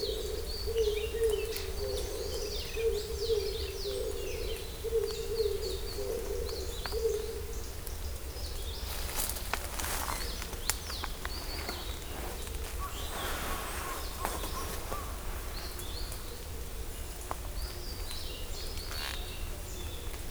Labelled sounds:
Oriental Turtle Dove (Streptopelia orientalis)
- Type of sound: song